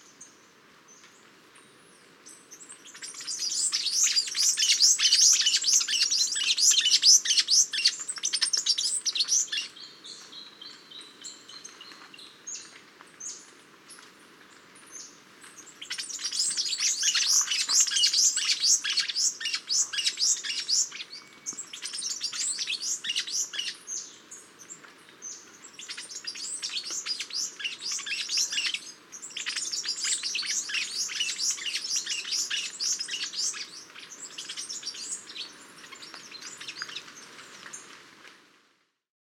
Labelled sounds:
Yellow-green Brushfinch (Atlapetes luteoviridis)